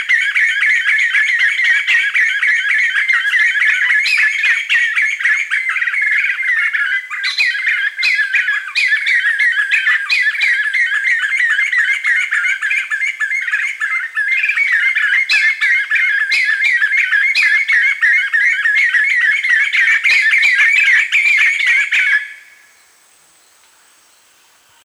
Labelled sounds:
Black-fronted Nunbird (Monasa nigrifrons)
- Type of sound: song